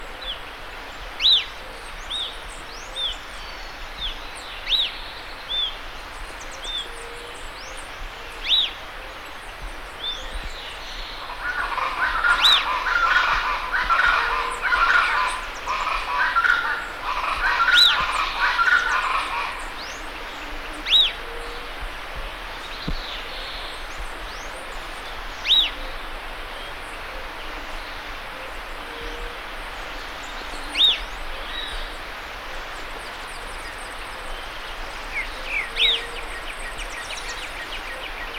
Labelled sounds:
Lesser Elaenia (Elaenia chiriquensis)
- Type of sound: call
- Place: Guataparo area, Carabobo 500 -, Venezuela
- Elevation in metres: 800
- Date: 1995-04-02 07:00